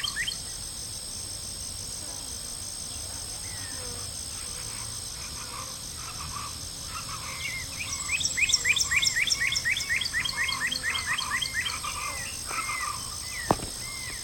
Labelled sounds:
Northern Cardinal (Cardinalis cardinalis)